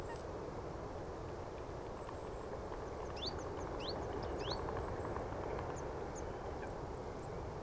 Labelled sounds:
Common Chiffchaff (Phylloscopus collybita)
- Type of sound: call
- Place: Tacumshin Lake (East End), County Wexford, Ireland
- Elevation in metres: 0
- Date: 2024-01-05 16:30